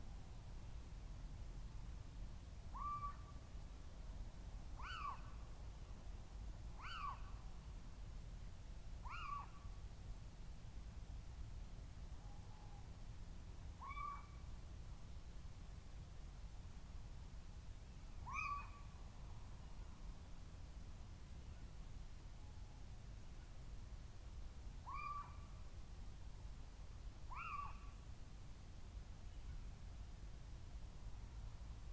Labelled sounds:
Little Owl (Athene noctua)
- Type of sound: call
- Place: Joué-l'Abbé, Sarthe, Pays de la Loire, France
- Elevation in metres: 70
- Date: 2020-11-28 23:30